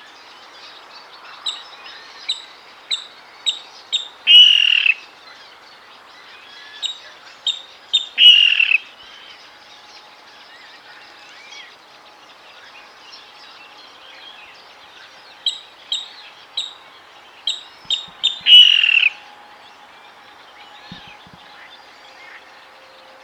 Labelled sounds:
Water Rail (Rallus aquaticus)
- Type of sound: song